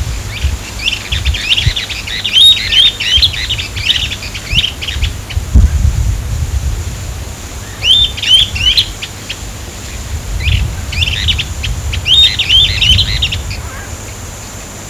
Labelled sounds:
Yungas Tyrannulet (Phyllomyias weedeni)
- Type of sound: song